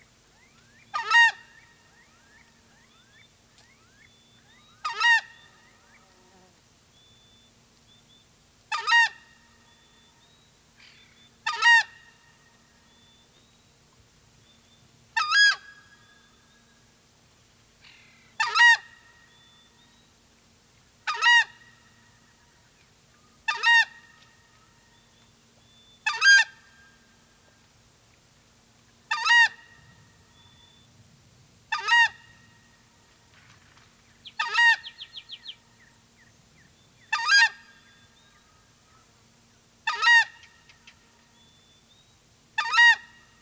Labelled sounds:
Southern Screamer (Chauna torquata)
- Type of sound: call